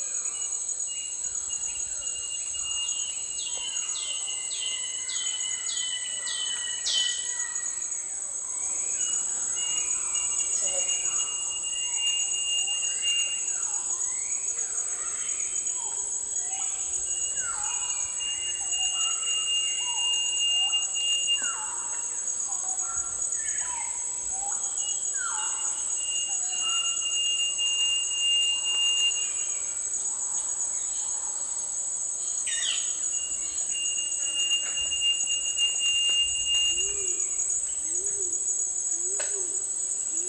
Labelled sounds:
Blue Jewel-babbler (Ptilorrhoa caerulescens)
- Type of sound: song